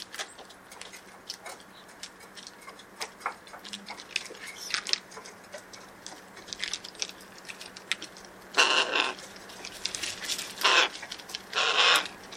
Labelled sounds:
Hooded Crow (Corvus cornix)